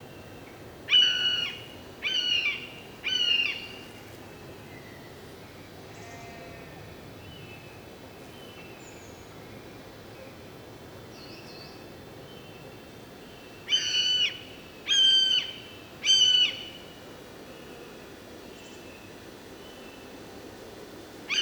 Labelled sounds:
Common Buzzard (Buteo buteo)
- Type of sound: flight call
- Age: juvenile
- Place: near Capheaton, Northumberland, England, United Kingdom
- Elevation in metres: 200
- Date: 2015-08-15 09:00
- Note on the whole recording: juvenile call in soaring flight ?distant begging